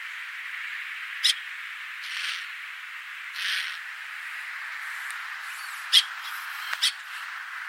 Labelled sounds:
Black-naped Tern (Sterna sumatrana)
- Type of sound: call
- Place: Ogimi, Okinawa Prefecture, Japan
- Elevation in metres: 0
- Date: 2014-08-10 09:30